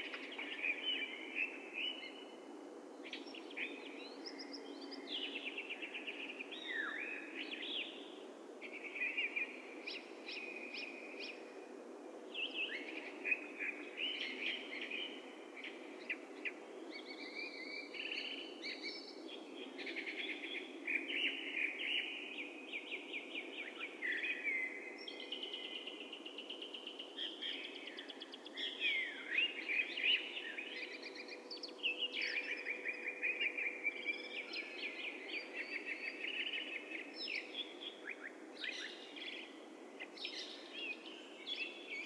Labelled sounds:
Chinese Blackbird (Turdus mandarinus)
- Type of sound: dawn song